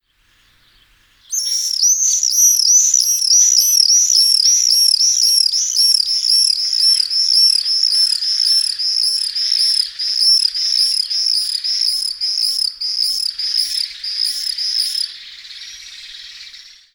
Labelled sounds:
Common Swift (Apus apus)
- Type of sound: call
- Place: Bda. Las Marismas (near La Puebla del Río), Sevilla, Andalucía, Spain
- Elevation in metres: 0
- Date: 2019-04-14 10:00